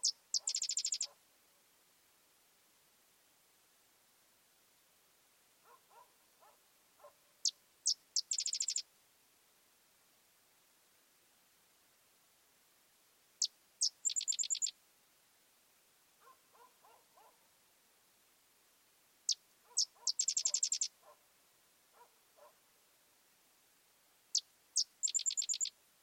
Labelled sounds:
Sedge Wren (Cistothorus stellaris)
- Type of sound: song